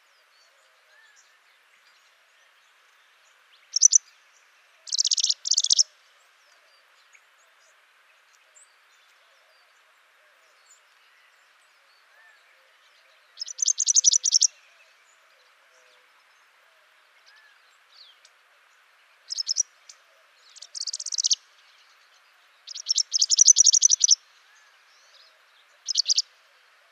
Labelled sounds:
Chipping Sparrow (Spizella passerina)
- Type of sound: subsong